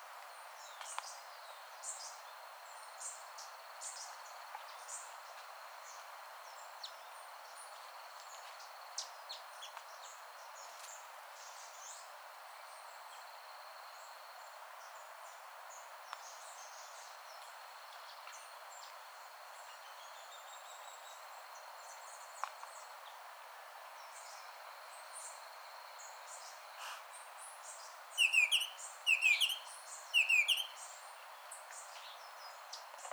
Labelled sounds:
Black-and-white Becard (Pachyramphus albogriseus)
- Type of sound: song